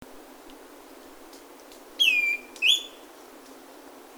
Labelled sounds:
Greenish Schiffornis (Schiffornis virescens)
- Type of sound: song
- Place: Monte Alegre, Telêmaco Borba, Paraná, Brazil
- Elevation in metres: 850
- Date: 2014-07-21 07:00
- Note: FCF01114 - Fonoteca Casa da Floresta